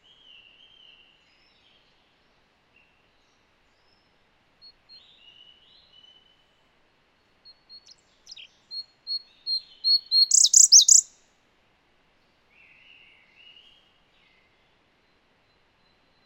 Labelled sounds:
Indian Blue Robin (Larvivora brunnea)
- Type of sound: song